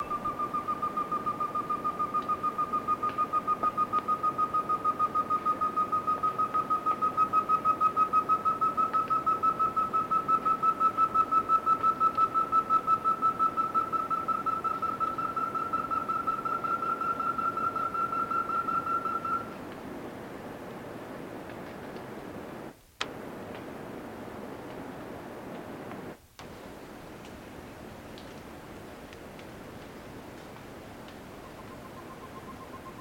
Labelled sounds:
Schwartz's Antthrush (Chamaeza turdina)
- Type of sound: song
- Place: Colombia PNN Cueva de los Guácharos, Palestina, Huila, Colombia
- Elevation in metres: 1910
- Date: 2003-06-19